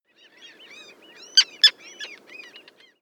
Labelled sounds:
Common Tern (Sterna hirundo)
- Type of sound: alarm call, call, flight call
- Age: adult
- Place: Skjelsviksjøen, Bindal Municipality, Nordland, Norway
- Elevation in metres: 0
- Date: 2021-06-03 19:05